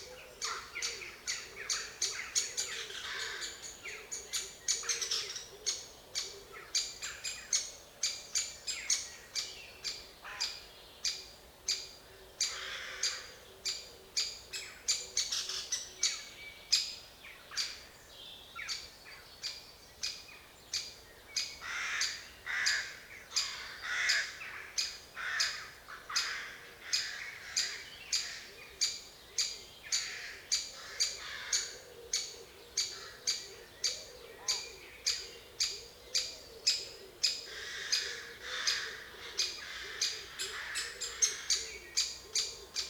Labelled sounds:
Great Spotted Woodpecker (Dendrocopos major)